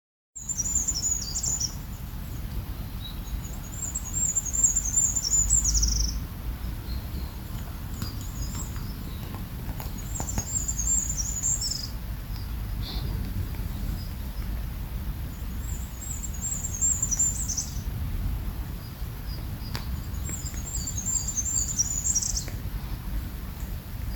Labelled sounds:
Goldcrest (Regulus regulus)
- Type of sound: song
- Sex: male
- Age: adult
- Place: Arrondissement Antwerpen (near Brasschaat), Antwerpen, Vlaams Gewest, Belgium
- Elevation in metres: 20
- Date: 2022-01-12